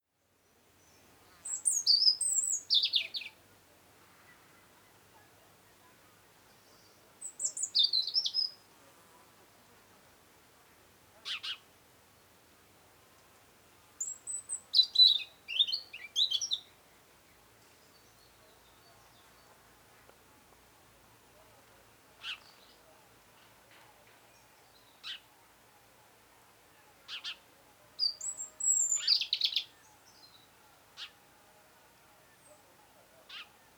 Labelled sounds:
European Robin (Erithacus rubecula)
- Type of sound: imitation, song
- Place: Iles du Frioul, Marseille, Bouches-du-Rhône, Provence-Alpes-Côte d'Azur, France
- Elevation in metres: 10
- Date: 2015-10-31 14:30
- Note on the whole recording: This bird's song includes an imitation of Eurasian Wren (Troglodytes troglodytes)'s song. Same bird as XC288214. High-pass filter (1500Hz, 6dB)